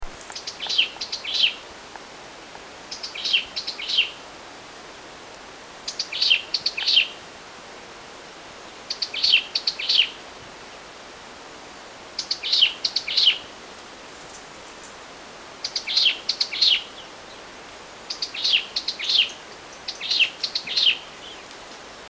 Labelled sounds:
Red-tailed Vanga (Calicalicus madagascariensis)
- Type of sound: song
- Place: Ranomafana National Park, Madagascar
- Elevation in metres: 1150
- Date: 1993-10-23
- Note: Previously published on AVoCet as AV10343. Certainty: 100%. ID determined by: seen. GPS: Google Earth. Habitat: primary forest